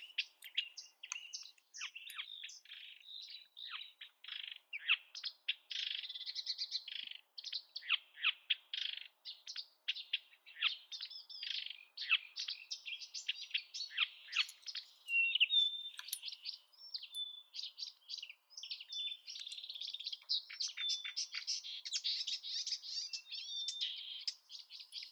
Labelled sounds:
Blyth's Reed Warbler (Acrocephalus dumetorum)
- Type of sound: song